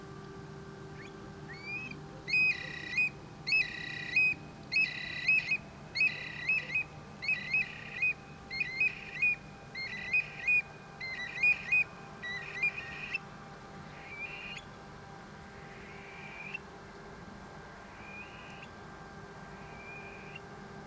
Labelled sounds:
Eurasian Stone-curlew (Burhinus oedicnemus)
- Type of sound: call
- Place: Coudray, Mayenne, Pays de la Loire, France
- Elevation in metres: 70
- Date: 2021-08-27 01:00